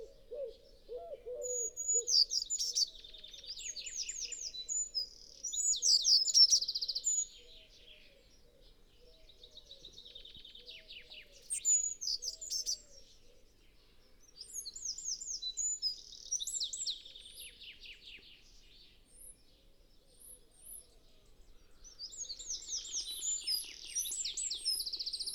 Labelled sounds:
Eurasian Blue Tit (Cyanistes caeruleus)
- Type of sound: call